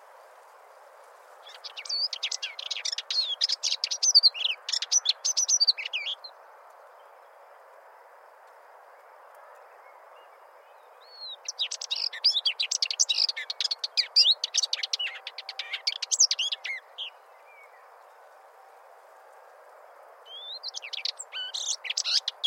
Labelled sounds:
Western Subalpine Warbler (Curruca iberiae)
- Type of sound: song